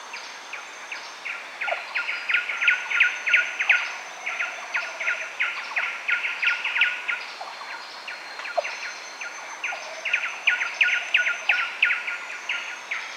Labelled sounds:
Pin-striped Tit-Babbler (Mixornis gularis)
- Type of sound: song